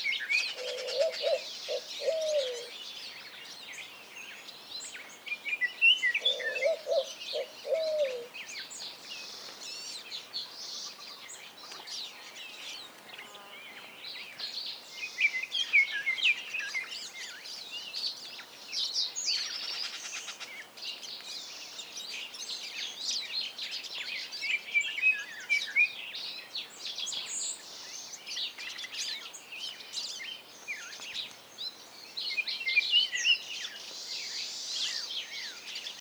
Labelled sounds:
Scott's Oriole (Icterus parisorum)
- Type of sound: song